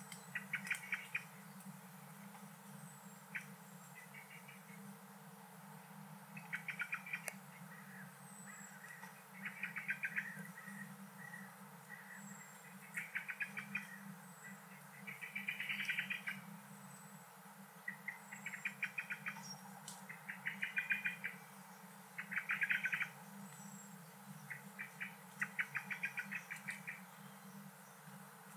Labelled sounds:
Common Blackbird (Turdus merula)
- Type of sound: call